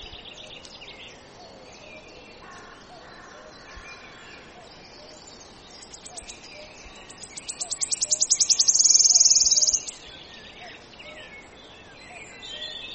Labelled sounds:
Wood Warbler (Phylloscopus sibilatrix)
- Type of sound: song